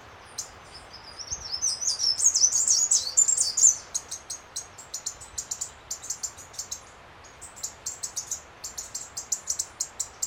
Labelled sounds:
Three-banded Warbler (Basileuterus trifasciatus)